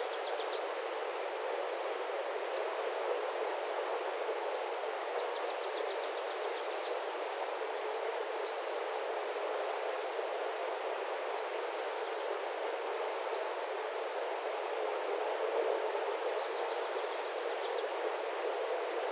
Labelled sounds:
Marsh Tit (Poecile palustris)
- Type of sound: song